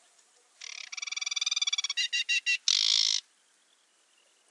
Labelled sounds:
Sedge Warbler (Acrocephalus schoenobaenus)
- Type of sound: song
- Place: Lawki Swamp, Biebrza NP, Gm. Trzcianne, moniecki, podlaskie, Poland
- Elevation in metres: 100
- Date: 2020-05-22 6:50
- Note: automatic recorder; short, very close